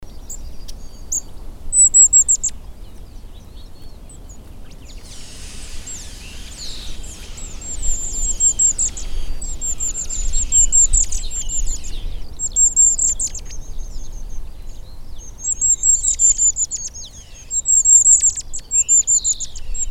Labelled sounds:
Long-tailed Tit (Aegithalos caudatus)
- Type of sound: begging call, call, flight call
- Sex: female, male
- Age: juvenile
- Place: Ryedale District (near Helperthorpe), North Yorkshire, England, United Kingdom
- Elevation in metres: 80
- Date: 2012-05-21 05:54
- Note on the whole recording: Long-tailed tit nest soundscape ... parabolic ... adult birds coming to and fro feeding nestlings ... very windy